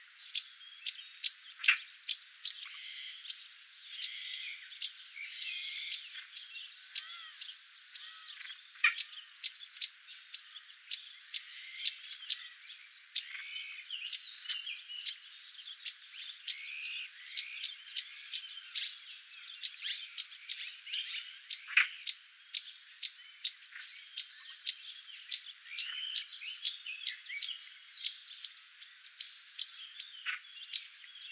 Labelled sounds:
Cetti's Warbler (Cettia cetti)